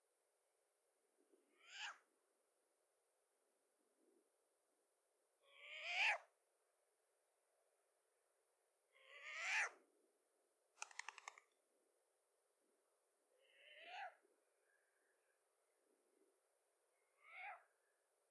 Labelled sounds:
Short-eared Owl (Asio flammeus)
- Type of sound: call
- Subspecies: flammeus
- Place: Yukon, Unorganized, Yukon, Yukon Territory, Canada
- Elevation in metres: 1000
- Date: 2018-07-07 01:00